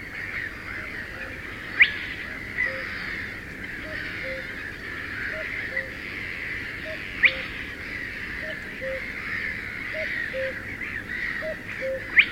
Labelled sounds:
Spotted Crake (Porzana porzana)
- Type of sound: song